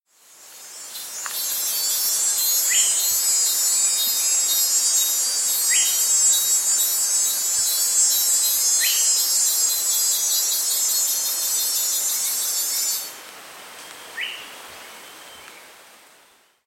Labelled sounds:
Blue-backed Manakin (Chiroxiphia pareola)
- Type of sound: call
- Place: Matoury, Sentier de La Mirande, French Guiana
- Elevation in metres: 20
- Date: 2019-06-10 10:30